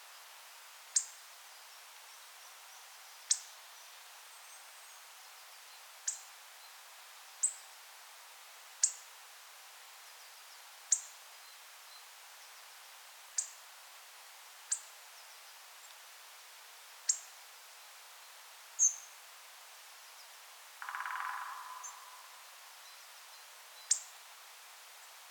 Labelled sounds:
Hawfinch (Coccothraustes coccothraustes)
- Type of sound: song